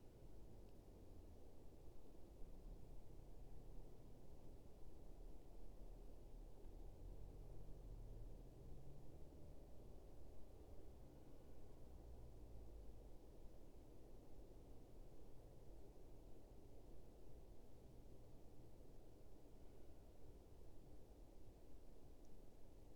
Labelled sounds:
Great Grey Owl (Strix nebulosa)
- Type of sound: song